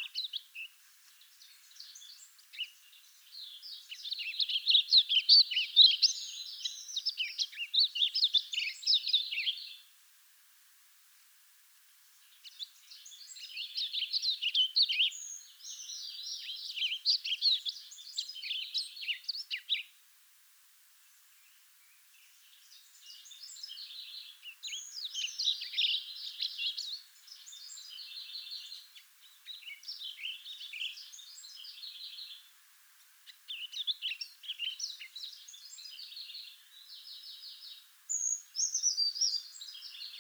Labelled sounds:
Warbling Vireo (Vireo gilvus)
- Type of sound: subsong